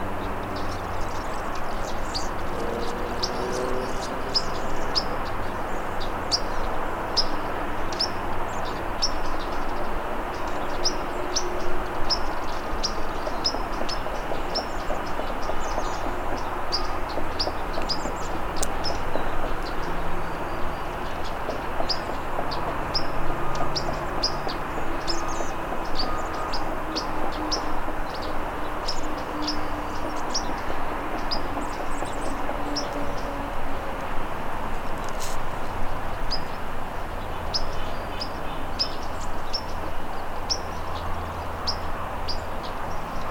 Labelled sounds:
White-crowned Sparrow (Zonotrichia leucophrys)
- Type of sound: call